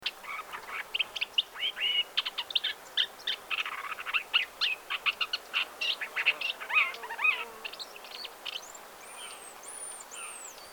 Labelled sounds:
Isabelline Shrike (Lanius isabellinus)
- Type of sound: song
- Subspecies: isabellinus
- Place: Khudat Lake, Khankhongor, Ömnögovi, Mongolia
- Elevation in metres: 1400
- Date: 2017-05-25 18:29